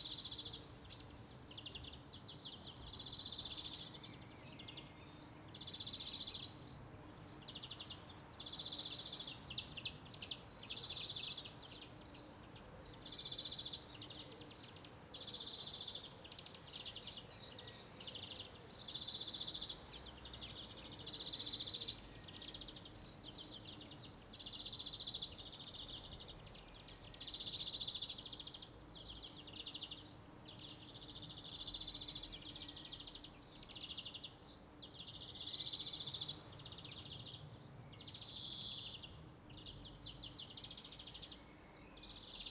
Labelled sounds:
European Greenfinch (Chloris chloris)